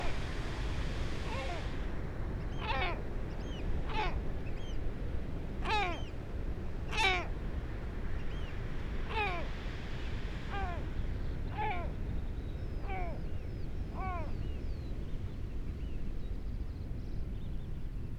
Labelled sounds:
Great Black-backed Gull (Larus marinus)
- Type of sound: flight call
- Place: Skokholm Island, Pembrokeshire, Wales, United Kingdom
- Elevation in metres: 30
- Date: 2016-05-18 08:01